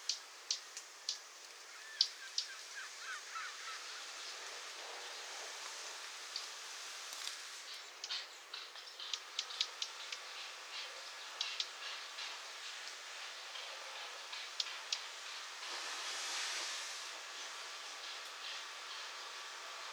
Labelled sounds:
European Pied Flycatcher (Ficedula hypoleuca)
- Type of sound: call